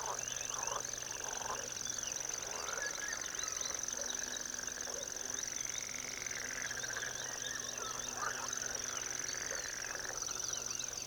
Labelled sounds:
Common Grasshopper Warbler (Locustella naevia)
- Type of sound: song